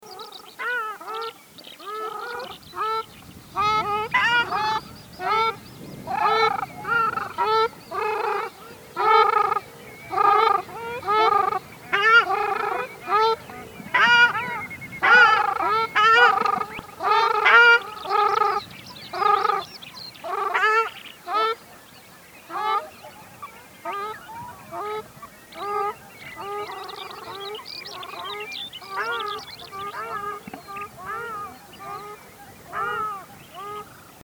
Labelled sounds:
Ruddy Shelduck (Tadorna ferruginea)
- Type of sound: call
- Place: Baatsagaan Lake, Bayankhongor, Mongolia
- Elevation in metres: 1400
- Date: 2017-05-29 06:35